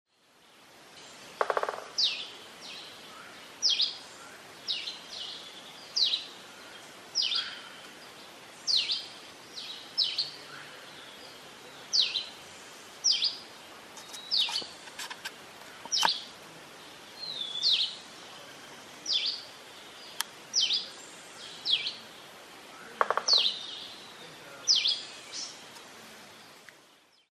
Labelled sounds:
Guayaquil Woodpecker (Campephilus gayaquilensis)
- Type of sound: drumming
- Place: Reserva Natural La Ceiba (Zapotillo - Loja) Balsa Real, Ecuador
- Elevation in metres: 360
- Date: 2015-03-01 09:00